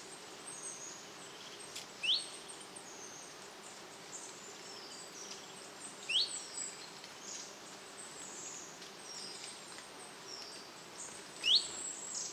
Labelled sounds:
Common Chiffchaff (Phylloscopus collybita)
- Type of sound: call